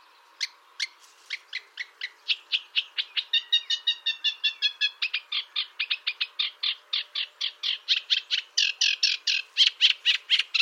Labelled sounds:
African Reed Warbler (Acrocephalus baeticatus)
- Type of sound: song